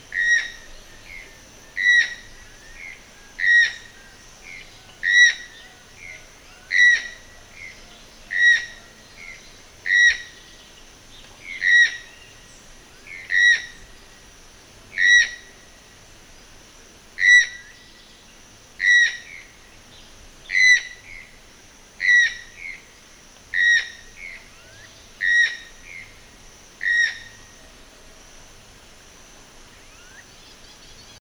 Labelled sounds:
Channel-billed Toucan (Ramphastos vitellinus)
- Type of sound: song